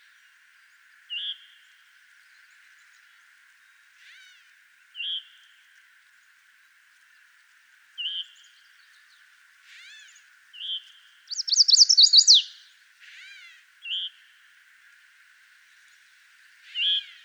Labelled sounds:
Veery (Catharus fuscescens)
- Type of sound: call